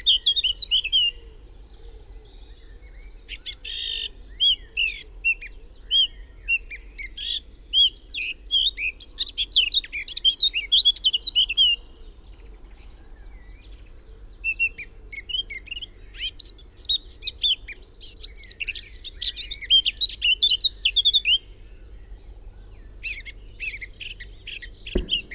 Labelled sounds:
Eurasian Blackcap (Sylvia atricapilla)
- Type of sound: song